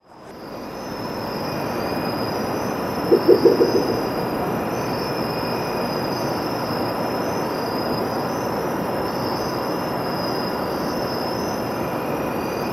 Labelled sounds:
Spectacled Owl (Pulsatrix perspicillata)
- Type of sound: call
- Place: Armenia, Armenia, Quindío, Colombia
- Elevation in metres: 1400
- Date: 2014-12-28 01:30